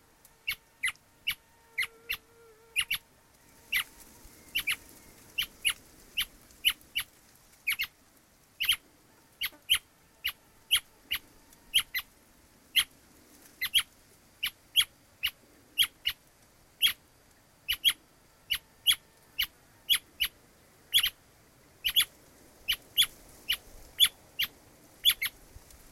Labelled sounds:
Brasilia Tapaculo (Scytalopus novacapitalis)
- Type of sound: song